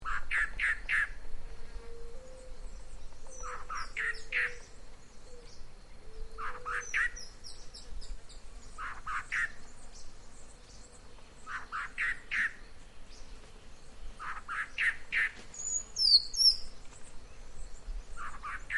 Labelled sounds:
Long-tailed Mockingbird (Mimus longicaudatus)
- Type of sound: song
- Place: Chaparri Lodge, Lambayeque, Peru
- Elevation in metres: 440
- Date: 2011-05-09 07:37
- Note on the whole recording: Song fragments, delivered with space in between. 5 individuals foraging, flying into low trees near cabins